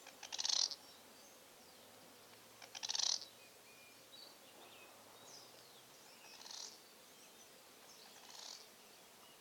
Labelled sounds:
Slaty Elaenia (Elaenia strepera)
- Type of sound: call
- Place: Parque Provincial Potrero de Yala, Jujuy, Argentina
- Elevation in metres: 1700
- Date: 2015-12-30 10:00